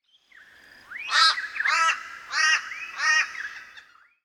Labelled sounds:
Torresian Crow (Corvus orru)
- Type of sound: call
- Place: Mount Carbine, Queensland, Australia
- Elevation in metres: 360
- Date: 2013-11-27 07:30